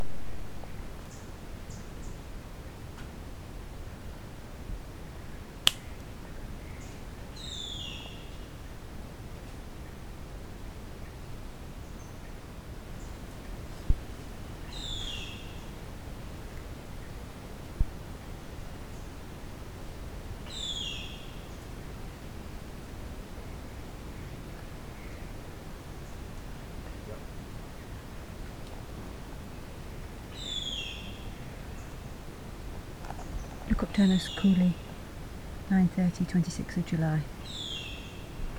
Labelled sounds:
White-browed Hawk (Leucopternis kuhli)
- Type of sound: song
- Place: Peru
- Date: 2009-07-26
- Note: track T2199. Certainty: 95%